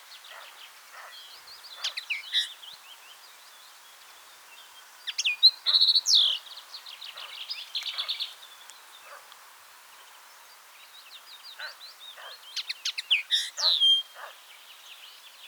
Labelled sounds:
Common Linnet (Linaria cannabina)
- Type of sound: song